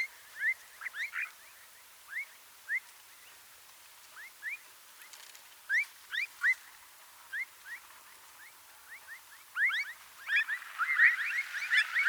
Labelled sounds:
Lark Bunting (Calamospiza melanocorys)